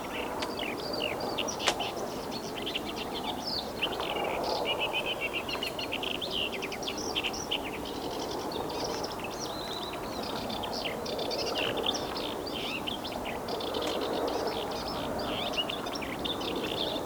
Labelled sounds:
Paddyfield Warbler (Acrocephalus agricola)
- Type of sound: song